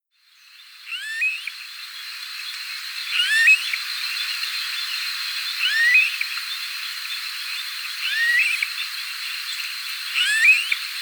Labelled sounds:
Smooth-billed Ani (Crotophaga ani)
- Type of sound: song
- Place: Parque Regional Barbas-Bremen, Filandia, Quindio, Colombia
- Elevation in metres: 1900
- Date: 2008-02-18 07:00